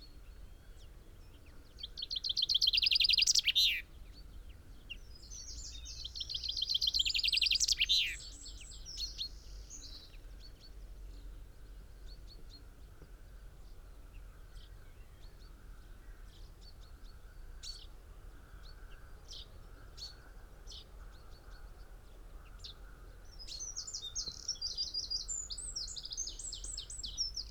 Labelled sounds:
Common Chaffinch (Fringilla coelebs)
- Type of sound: song